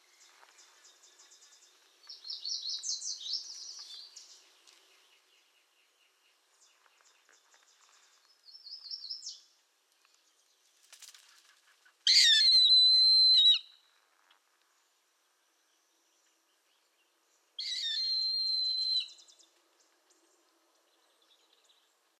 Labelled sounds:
Grey Hawk (Buteo plagiatus)
- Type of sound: call